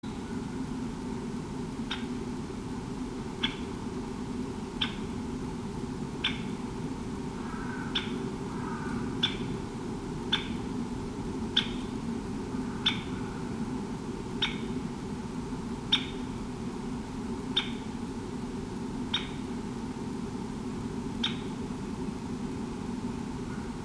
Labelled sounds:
White-backed Woodpecker (Dendrocopos leucotos)
- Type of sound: call
- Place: Khasansky District, Primorsky Krai, Russian Federation
- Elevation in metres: 60
- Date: 2016-04-11 08:00